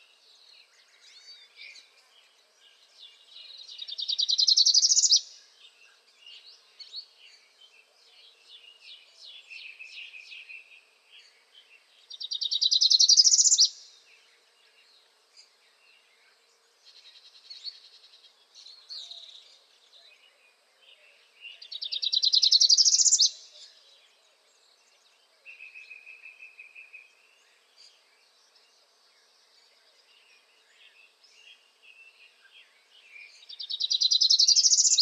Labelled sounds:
Tropical Parula (Setophaga pitiayumi)
- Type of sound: song